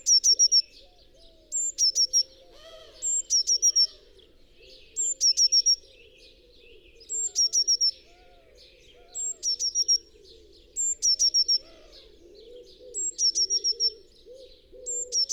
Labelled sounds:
Eurasian Blue Tit (Cyanistes caeruleus)
- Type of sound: call